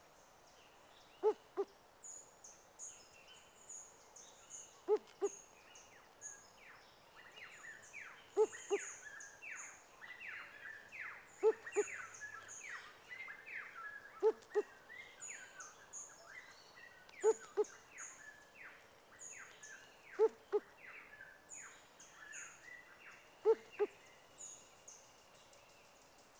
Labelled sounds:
Lesson's Motmot (Momotus lessonii)
- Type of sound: song
- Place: Santa Ana, Provincia de San José (United World College Costa Rica), Costa Rica
- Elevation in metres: 900
- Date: 2015-12-11 06:00
- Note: Bird not seen as the recorder was left by the compost bin where many birds congregate for a dawn call recording. Bird was likely only 1-2m away given the strength of the signal. Recording made with Tascam DR-07, Sound Professional binaural mics (SP-BMC-20) with a gain set to 60